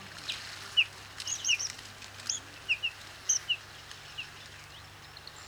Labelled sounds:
Whinchat (Saxicola rubetra)
- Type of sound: call
- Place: Arrondissement de Bastia (near Rogliano), Haute-Corse, Corsica, France
- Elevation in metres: 10
- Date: 2023-05-05 09:00